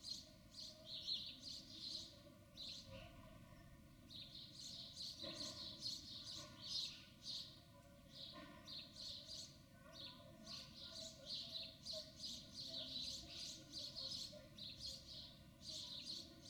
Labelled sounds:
House Sparrow (Passer domesticus)